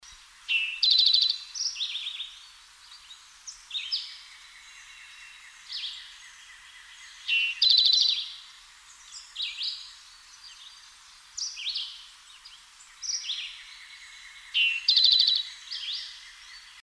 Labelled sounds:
Eastern Towhee (Pipilo erythrophthalmus)
- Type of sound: song
- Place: Berea, Madison County, Kentucky, United States
- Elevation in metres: 320
- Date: 2015-05-16 08:30